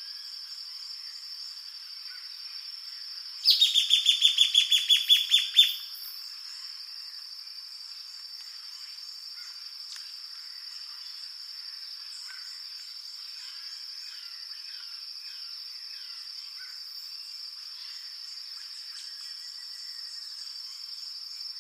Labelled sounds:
Lesser Woodcreeper (Xiphorhynchus fuscus)
- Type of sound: song